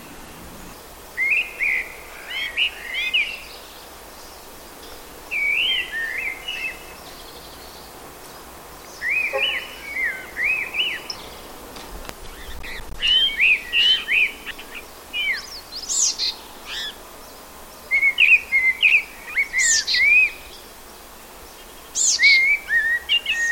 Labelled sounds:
Chinese Thrush (Turdus mupinensis)
- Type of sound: song
- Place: Beishan National Forest Park, Haidong, Qinghai, China
- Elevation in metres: 3200
- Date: 2014-07-01 07:00